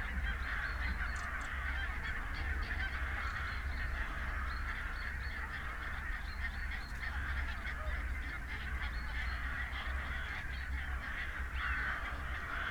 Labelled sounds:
Rook (Corvus frugilegus)